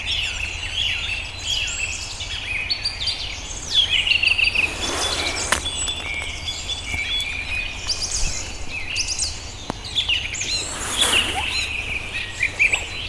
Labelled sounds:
Redwing (Turdus iliacus)
- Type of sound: song